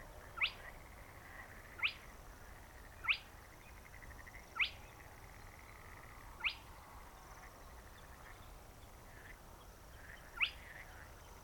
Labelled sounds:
Spotted Crake (Porzana porzana)
- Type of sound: song